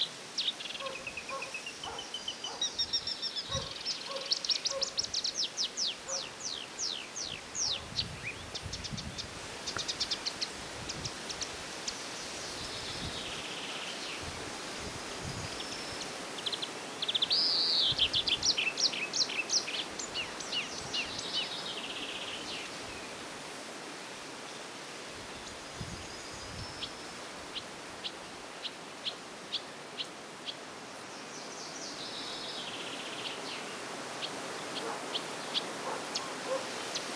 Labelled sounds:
Marsh Warbler (Acrocephalus palustris)